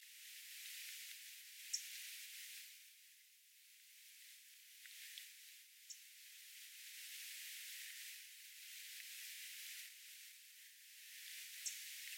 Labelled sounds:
Orange-crowned Warbler (Leiothlypis celata)
- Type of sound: call
- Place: Algonquin Highlands, Haliburton County, Ontario, Canada
- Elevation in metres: 380
- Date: 2014-10-18 08:00
- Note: Seen from 5 ft. Only bird around and chip sound moved as it moved. Flagged as rare in ebird because late migrant